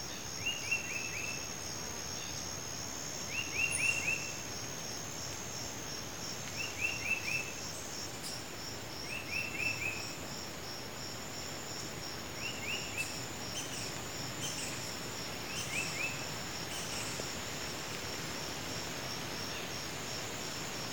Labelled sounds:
Yellow-browed Shrike-Vireo (Vireolanius eximius)
- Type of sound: song
- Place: Amalfi, Antioquia, Colombia
- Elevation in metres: 1000
- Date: 2018-03-04 15:00